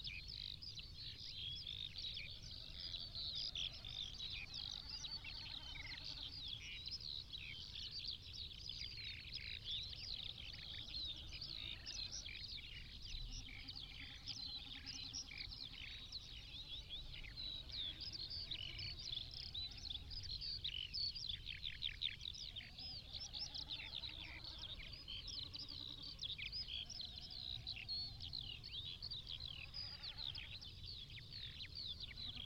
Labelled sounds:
Common Snipe (Gallinago gallinago)